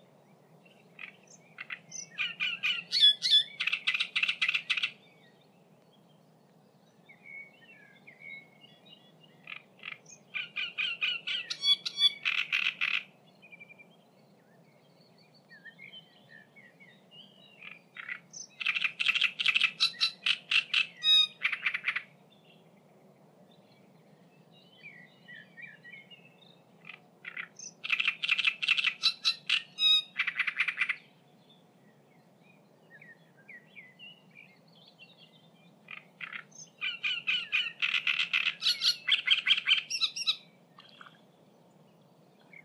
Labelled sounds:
Great Reed Warbler (Acrocephalus arundinaceus)
- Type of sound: song